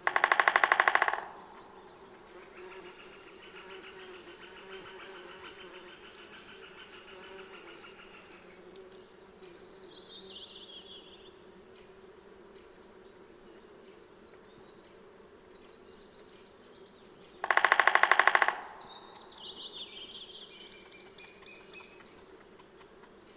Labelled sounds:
Eurasian Three-toed Woodpecker (Picoides tridactylus)